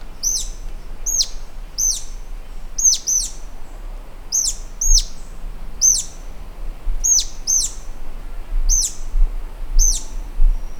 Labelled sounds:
Grey-bellied Spinetail (Synallaxis cinerascens)